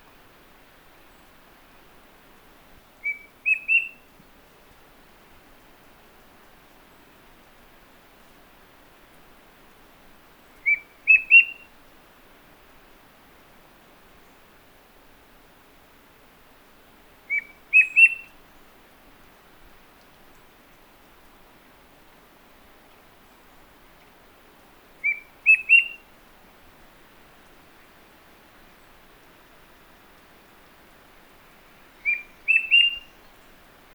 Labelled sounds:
Urrao Antpitta (Grallaria urraoensis)
- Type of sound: song